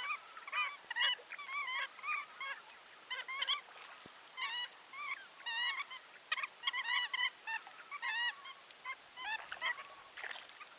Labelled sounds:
Hooded Grebe (Podiceps gallardoi)